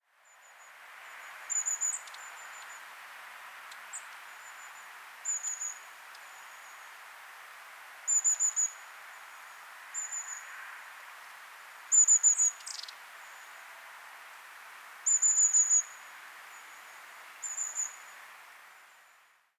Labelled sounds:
Long-tailed Tit (Aegithalos caudatus)
- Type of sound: call
- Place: Tychy, Tychy, śląskie, Poland
- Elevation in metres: 260
- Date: 2018-10-10 14:00
- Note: Mixed forest, high pass filter 3200 Hz 12 dB, ZOOM H1